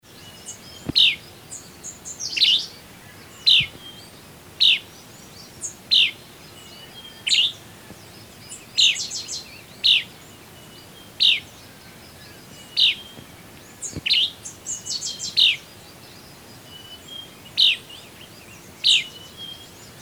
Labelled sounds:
Pacific Elaenia (Myiopagis subplacens)
- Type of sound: dawn song
- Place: Azuay: upper Yunguilla Valley, Ecuador
- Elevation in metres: 1650
- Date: 2008-03-12 06:15